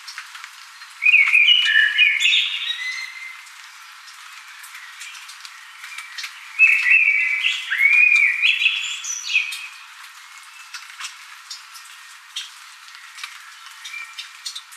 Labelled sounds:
Common Blackbird (Turdus merula)
- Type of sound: song